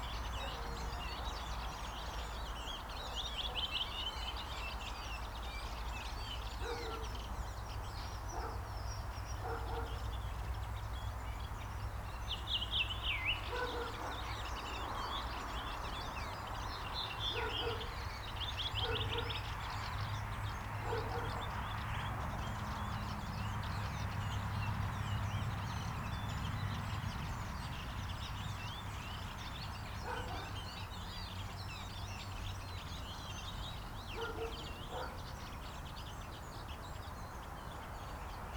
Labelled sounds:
Redwing (Turdus iliacus)
- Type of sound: song